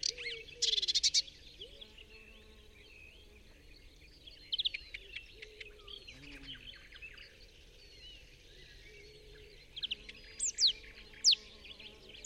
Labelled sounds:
Marsh Warbler (Acrocephalus palustris)
- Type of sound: song